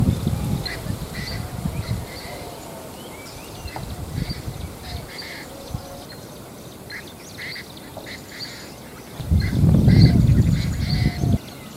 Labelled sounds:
Painted Francolin (Francolinus pictus)
- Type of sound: call
- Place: Bhugaon, near Pune, India
- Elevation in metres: 650
- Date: 2018-07-28 15:00